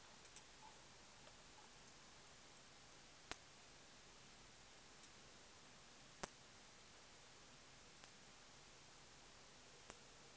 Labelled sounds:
Speckled Bush-cricket (Leptophyes punctatissima)
- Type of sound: calling song
- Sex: male
- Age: adult
- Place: Malden, Heumensoord, Netherlands
- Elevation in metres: 21
- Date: 1993-07-30
- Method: studio recording
- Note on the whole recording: mic-att,h.pass, 3m, roep, 10cm, 20°C, setting:5